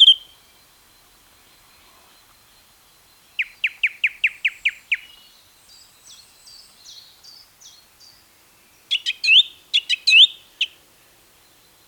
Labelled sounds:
Song Thrush (Turdus philomelos)
- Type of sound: song